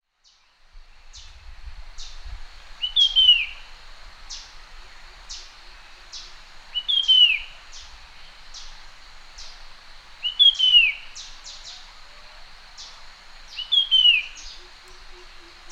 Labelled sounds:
Puff-throated Babbler (Pellorneum ruficeps)
- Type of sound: song
- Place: Khao Yai, Thailand
- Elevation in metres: 500